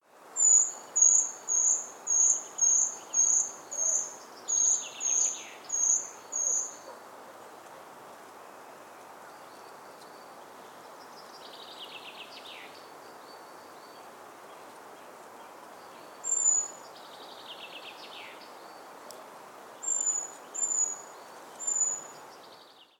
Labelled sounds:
Eurasian Treecreeper (Certhia familiaris)
- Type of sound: call
- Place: Castillon-de-Larboust, Haute-Garonne, Occitanie, France
- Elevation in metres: 1300
- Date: 2021-03-28 10:40